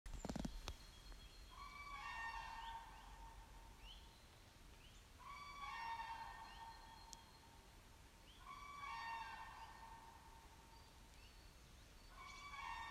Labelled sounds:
Common Crane (Grus grus)
- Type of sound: duet
- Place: Gmina Białowieża (near Teremiski), Hajnówka County, Podlaskie Voivodeship, Poland
- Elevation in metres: 160
- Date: 2020-07-22 05:01
- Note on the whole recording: Not modified. I was standing in a bog surrounded by pine forest; the birds were probably calling from an adjacent bog I could not see